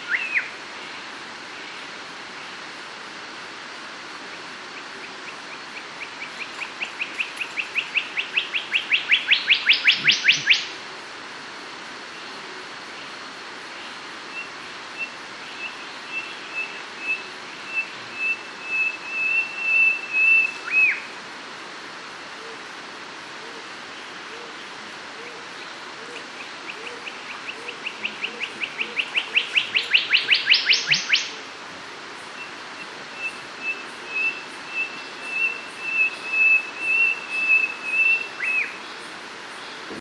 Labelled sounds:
Sclater's Whistler (Pachycephala soror)
- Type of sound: song